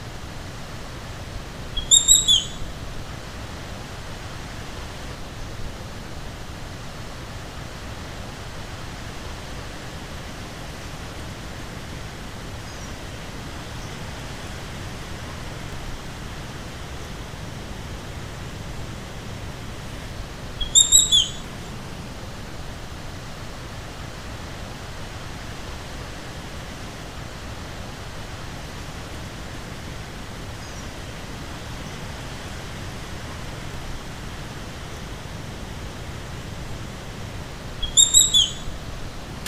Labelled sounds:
Rufous Crab Hawk (Buteogallus aequinoctialis)
- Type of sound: call
- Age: adult
- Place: Barra de São Miguel, State of Alagoas, Brazil
- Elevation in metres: 10
- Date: 2022-07-08 11:00